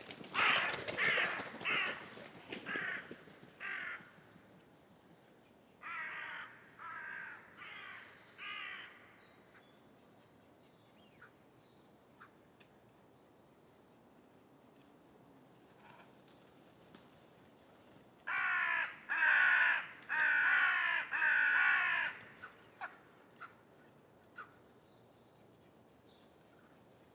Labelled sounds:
Carrion Crow (Corvus corone)
- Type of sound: call